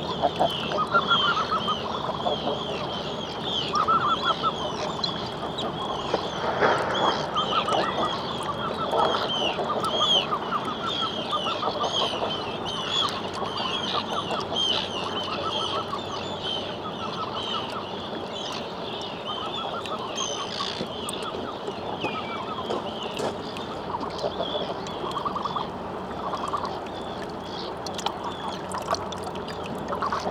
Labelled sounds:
Common Eider (Somateria mollissima)